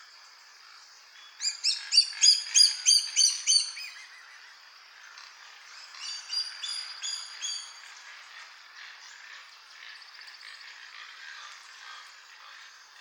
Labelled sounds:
Common Black Hawk (Buteogallus anthracinus)
- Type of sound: song